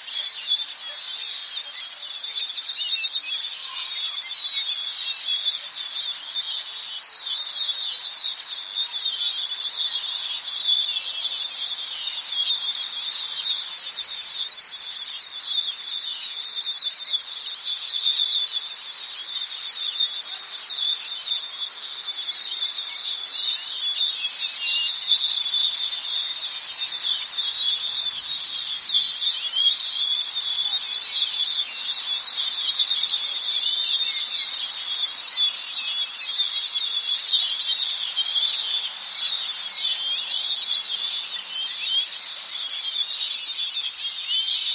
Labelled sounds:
Yellow-hooded Blackbird (Chrysomus icterocephalus)